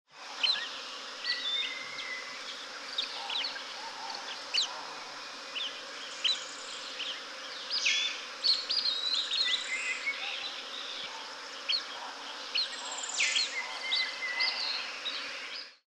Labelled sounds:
Böhm's Bee-eater (Merops boehmi)
- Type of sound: call, song
- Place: Kasanka National Park, Northern Province, Zambia
- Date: 2016-09-22 07:30